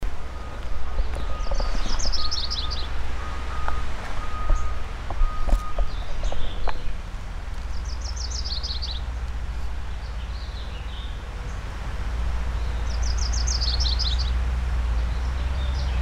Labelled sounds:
MacGillivray's Warbler (Geothlypis tolmiei)
- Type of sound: song
- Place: Boulder, Boulder County, Colorado, United States
- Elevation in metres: 1900
- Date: 2015-06-01 08:19
- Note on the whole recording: Bird singing from broadleaf short-stature trees and shrubs near watercourse. Signal amplified several dB, and some parking lot construction truck noise in background at times